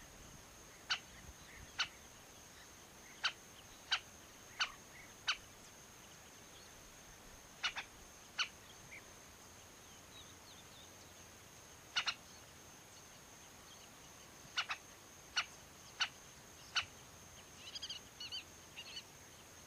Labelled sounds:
Collared Pratincole (Glareola pratincola)
- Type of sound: alarm call